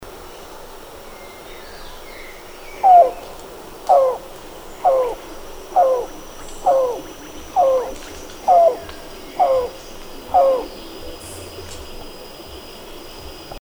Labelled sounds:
Pearly-breasted Cuckoo (Coccyzus euleri)
- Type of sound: canto
- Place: Sede do PARNA, Ubajara-CE, Ceará, Brazil
- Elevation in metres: 880
- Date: 2017-02-18 16:20
- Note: habitat:Floresta úmida; recorder:Sony PCM-M10; microphone:Sennheiser ME-066; volume setting:7.; weather:Nublado